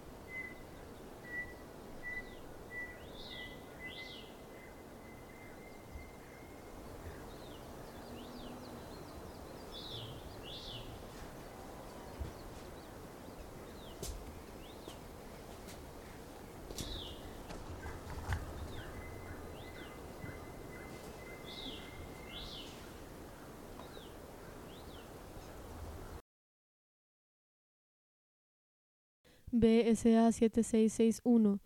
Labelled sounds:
Chestnut-naped Antpitta (Grallaria nuchalis)